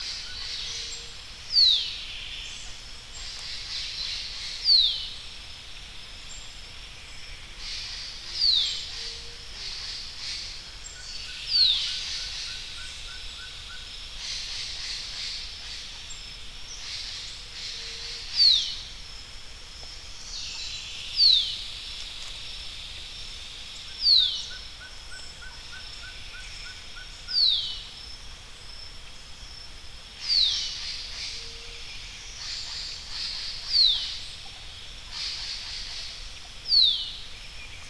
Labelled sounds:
Coopmans's Tyrannulet (Zimmerius minimus)
- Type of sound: call
- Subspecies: cumanensis
- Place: Sabana de Piedra - Santa Maria road, Monagas, Venezuela
- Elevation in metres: 800
- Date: 2003-08-01 08:00
- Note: ID certainty 100%. (Archiv. tape 174 side B track 25 seq. A)